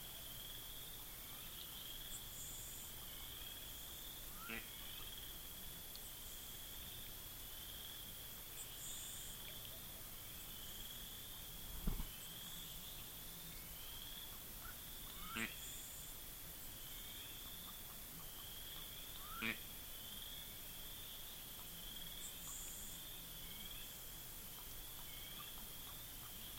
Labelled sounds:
Gadwall (Mareca strepera)
- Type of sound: call